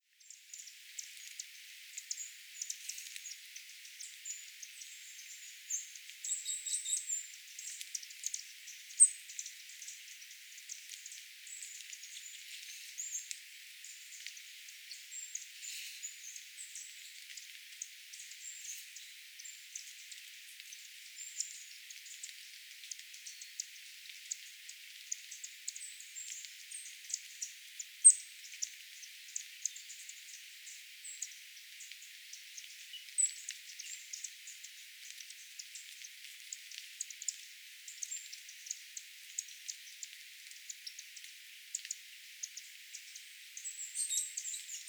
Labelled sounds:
Thorn-tailed Rayadito (Aphrastura spinicauda)
- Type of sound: begging call
- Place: Parque Nacional Alerce Andino - Sendero a Lago Sargazo - RDLL, Chile
- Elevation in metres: 420
- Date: 2016-05-29 10:00